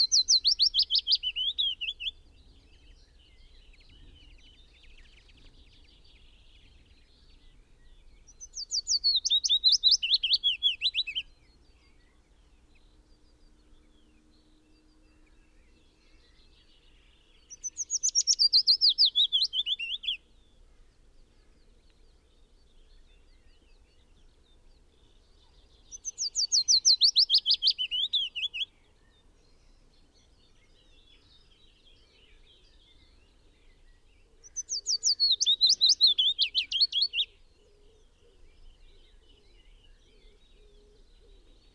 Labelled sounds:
Willow Warbler (Phylloscopus trochilus)
- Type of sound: song